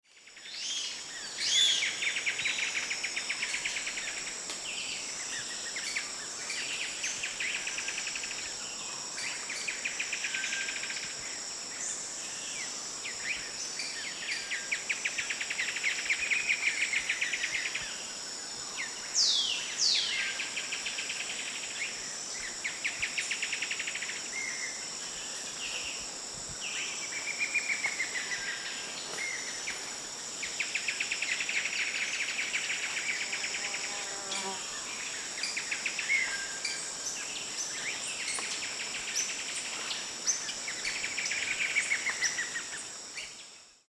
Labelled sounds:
Spot-tailed Antwren (Herpsilochmus sticturus)
- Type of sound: song
- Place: Régina, grande Montagne tortue Bélizon, French Guiana
- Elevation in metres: 300
- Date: 2010-09-22